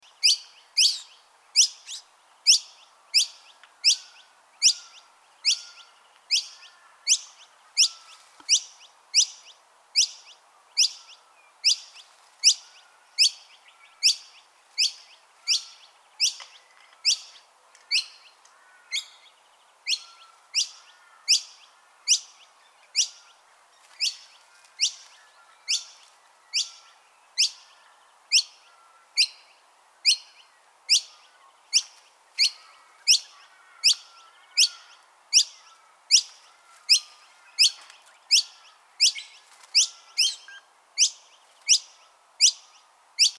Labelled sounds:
Australian Ringneck (Barnardius zonarius)
- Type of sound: call
- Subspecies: barnardi
- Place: Banrock Station area, Kingston on Murray, District Council of Loxton Waikerie, South Australia, Australia
- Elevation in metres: 50
- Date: 2015-10-23 07:51